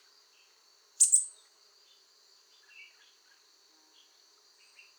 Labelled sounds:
Asian Stubtail (Urosphena squameiceps)
- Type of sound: alarm call
- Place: Pak Sha O, Sai Kung District, New Territories, Hong Kong, China
- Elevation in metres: 70
- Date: 2020-11-14 07:00
- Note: Evergreen broadleaf secondary forest. 10dB NR, 12dB HP 1kHz